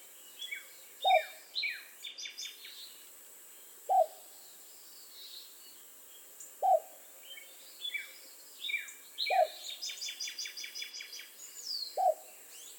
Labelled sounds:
Russet-crowned Motmot (Momotus mexicanus)
- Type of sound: call